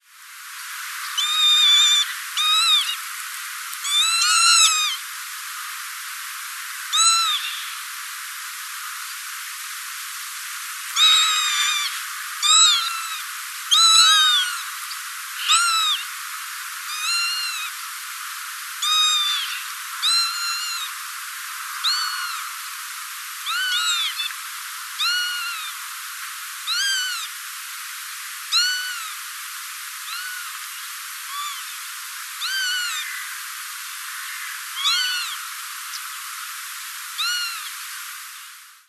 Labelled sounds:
Northern Lapwing (Vanellus vanellus)
- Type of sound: alarm call, flight call
- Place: Viellenave-d'Arthez, Pyrénées-Atlantiques, Aquitaine, France
- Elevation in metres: 150
- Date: 2013-09-01 10:30
- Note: Some birds calling while fllying away